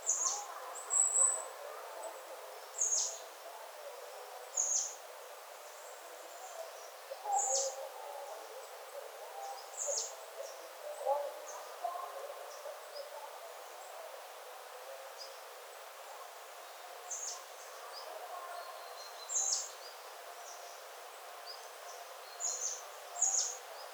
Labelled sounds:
Marsh Tit (Poecile palustris)
- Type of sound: call